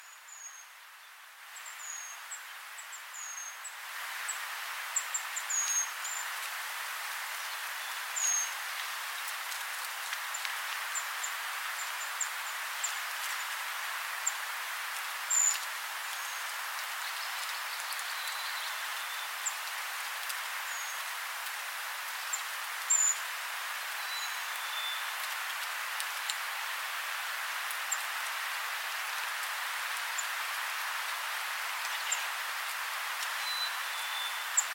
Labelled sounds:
Golden-crowned Kinglet (Regulus satrapa)
- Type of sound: song
- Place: Trail of 100 Giants, Tulare County, California, United States
- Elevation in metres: 1900
- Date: 2017-05-14 15:30